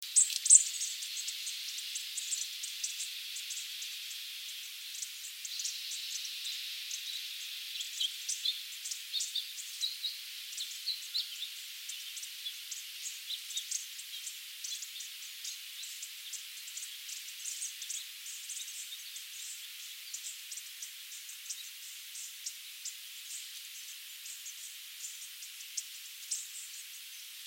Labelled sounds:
American Bushtit (Psaltriparus minimus)
- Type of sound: call
- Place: 2310 North Wygant Street, North Portland, Multnomah County, Oregon, United States
- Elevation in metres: 60
- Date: 2019-01-04 09:08